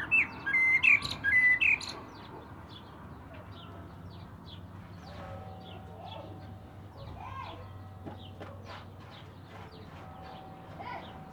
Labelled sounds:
Common Blackbird (Turdus merula)
- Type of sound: song